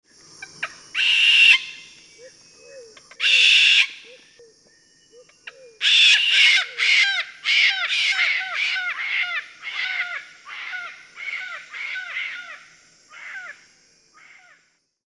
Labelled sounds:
Sulphur-crested Cockatoo (Cacatua galerita)
- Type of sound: alarm call
- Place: Waigeo, Raja Ampat Islands, West Papua, Indonesia
- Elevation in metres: 750
- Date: 2014-12-27 10:04